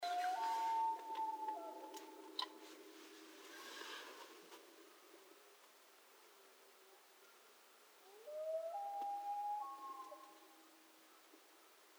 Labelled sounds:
Common Loon (Gavia immer)
- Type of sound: call, song
- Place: Tyhee Lake Provincial Park, near Telkwa, British Columbia, Canada
- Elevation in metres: 500
- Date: 2014-06-22 01:44
- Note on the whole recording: recording from inside the tent; either N. Pygmy-Owl or Saw-whet Owl in the background